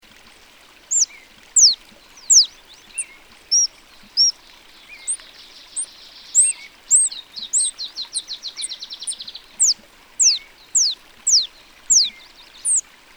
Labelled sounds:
White-browed Hemispingus (Kleinothraupis auricularis)
- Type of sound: dawn song
- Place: San Andres-Jimbura road, Cordillera Las Lagunillas, Zamora-Chinchipe, Ecuador
- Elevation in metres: 2900
- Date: 2012-04-11 06:10
- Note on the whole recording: dawn song from a bird perched on top of a dead emergent tree over roadside scrub and bamboo. The light wasn't good enough to get much on it, so I can't be sure that this isn't White-browed Hemispingus (H. auricularis) instead of Black-capped; Birds of Ecuador say that Black-capped has been recorded in the Lagunillas, but White-browed has been collected immediately to the south in Peru, and the situation here is probably murky